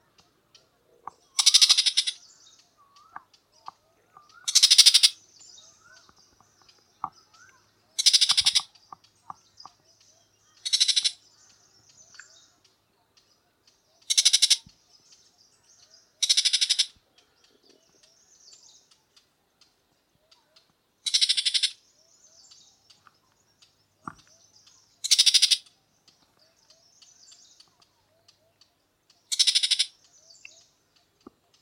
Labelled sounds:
Burmese Shrike (Lanius collurioides)
- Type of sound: call
- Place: Manchakhiri Forest Park (near Tambon Nong Paen), Amphoe Mancha Khiri, Chang Wat Khon Kaen, Thailand
- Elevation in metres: 240
- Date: 2022-01-17 07:30